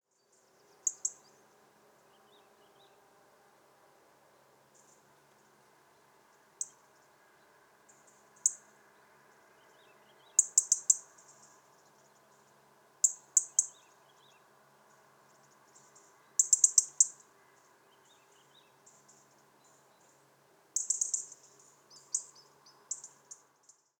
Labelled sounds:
European Robin (Erithacus rubecula)
- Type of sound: call
- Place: Cordes-sur-Ciel, Tarn, Occitanie, France
- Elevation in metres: 280
- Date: 2021-11-19 07:30